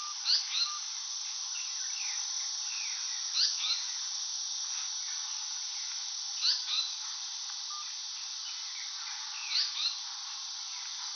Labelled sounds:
Amur Paradise Flycatcher (Terpsiphone incei)
- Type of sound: call